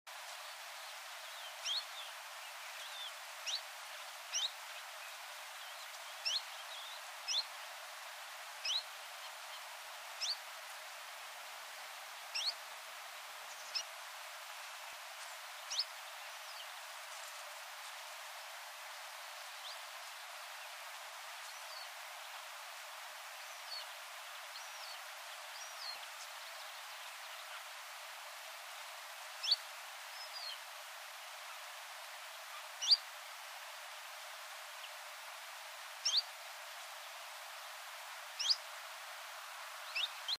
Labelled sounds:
Common Chiffchaff (Phylloscopus collybita)
- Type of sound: call
- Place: brazo del este, sevilla, andalucía, Spain
- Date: 2015-11-13